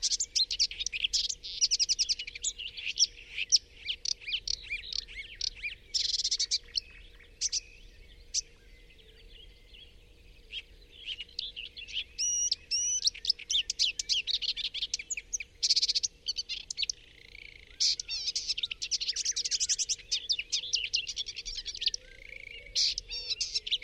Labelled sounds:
Marsh Warbler (Acrocephalus palustris)
- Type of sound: song